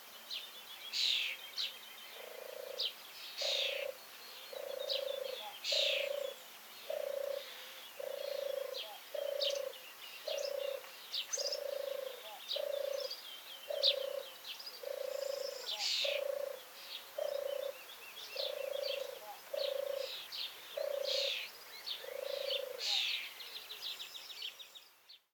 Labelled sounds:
European Turtle Dove (Streptopelia turtur)
- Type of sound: song